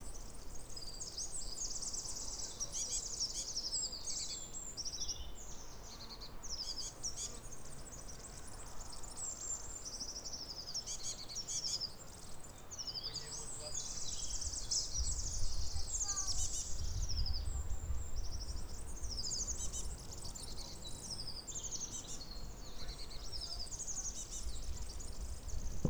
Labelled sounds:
Eurasian Wren (Troglodytes troglodytes)
- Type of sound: song
- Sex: male
- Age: adult
- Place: Lagoa da Estacada, Portugal
- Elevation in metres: 0
- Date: 2023-03-17 09:38